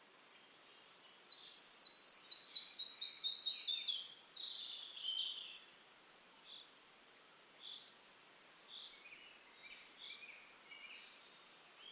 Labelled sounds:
Red-breasted Flycatcher (Ficedula parva)
- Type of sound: song